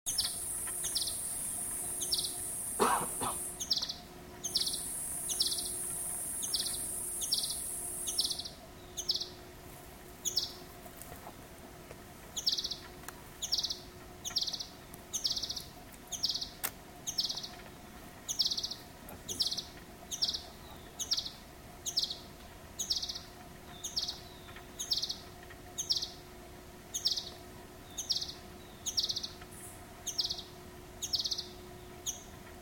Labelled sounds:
Ultramarine Flycatcher (Ficedula superciliaris)
- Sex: male
- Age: adult
- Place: Bonta, Dadra and Nagar Haveli, Dadra and Nagar Haveli, India
- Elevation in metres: 190
- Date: 2021-01-05 16:00